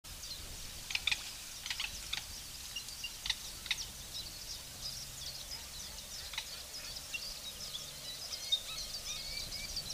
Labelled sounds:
Common Moorhen (Gallinula chloropus)
- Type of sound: call
- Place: brazo del este, sevilla, andalucía, Spain
- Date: 2016-01-22